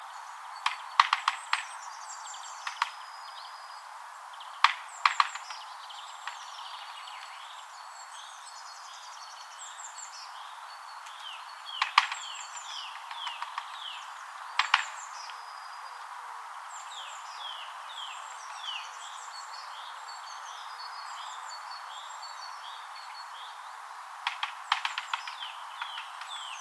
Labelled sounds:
Great Spotted Woodpecker (Dendrocopos major)
- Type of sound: drumming
- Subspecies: pinetorum
- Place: Schlosspark Buch, Berlin, Germany
- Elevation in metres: 60
- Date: 2013-03-24 08:49
- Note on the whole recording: hacking sounds made by a male bird during feeding, not the drumming used as a replacement for song